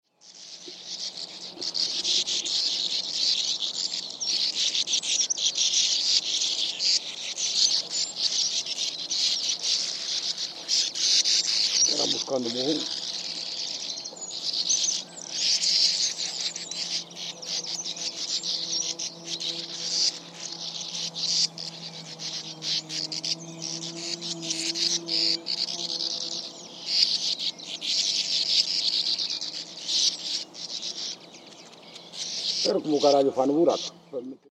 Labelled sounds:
Sand Martin (Riparia riparia)
- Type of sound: call, flight call
- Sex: female, male
- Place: Embalse da Fervenza, Brandomil, Zas, Galicia, Spain
- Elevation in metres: 280
- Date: 2023-04-07 10:30
- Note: Calls around colony entrance holes